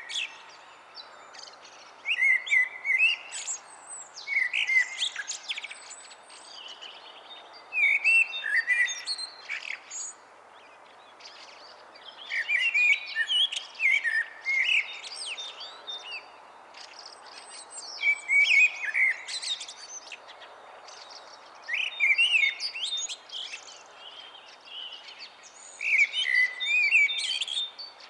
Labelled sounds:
Common Blackbird (Turdus merula)
- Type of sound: song